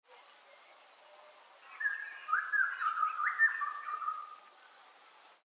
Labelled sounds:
Yellow-throated Nicator (Nicator vireo)
- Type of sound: song
- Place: Kirimia, Semuliki National Park, Bundibugyo, Western Region, Uganda
- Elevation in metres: 700
- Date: 2015-03-07 09:20
- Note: Second phrase of a two-phrases song. Habitat: primary evergreen forest